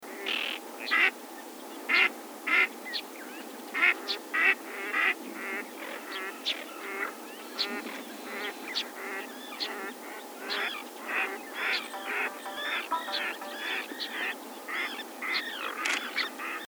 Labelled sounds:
Gadwall (Mareca strepera)
- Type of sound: flight call
- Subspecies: strepera
- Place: UB Ponds (sewage works) Ulaanbaatar, Mongolia
- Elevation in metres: 1300
- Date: 2013-05-13 15:30